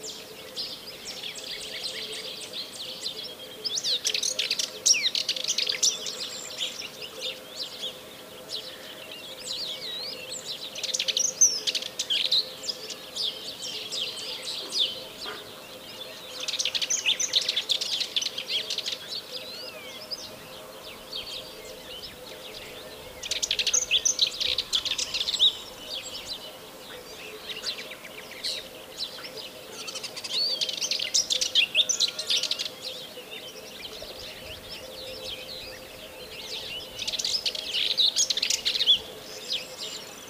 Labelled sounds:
Eastern Subalpine Warbler (Curruca cantillans)
- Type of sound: song